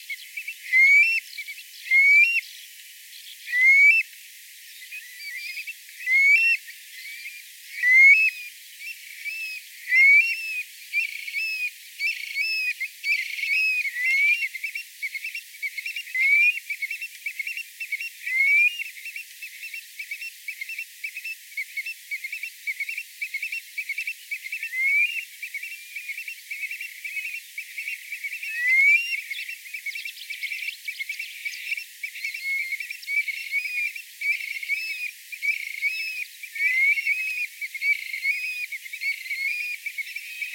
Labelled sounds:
Eurasian Stone-curlew (Burhinus oedicnemus)
- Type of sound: call, song
- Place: Campo de Belchite (near Belchite), Zaragoza, Aragón, Spain
- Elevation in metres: 260
- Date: 2015-04-23 20:30